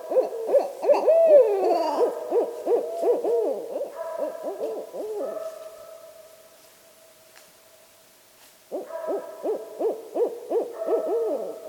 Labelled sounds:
Barred Owl (Strix varia)
- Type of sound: duet